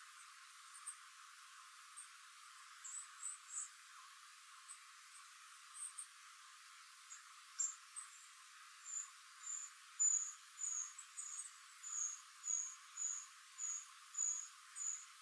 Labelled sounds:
Long-tailed Tit (Aegithalos caudatus)
- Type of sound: call